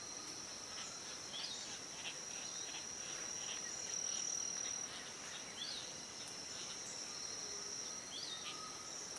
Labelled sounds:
Masked Tityra (Tityra semifasciata)
- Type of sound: song
- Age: adult
- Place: Fazenda São Miguel, Itajá, Goiás, Brazil
- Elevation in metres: 550
- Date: 2024-01-18 6:09
- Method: in the hand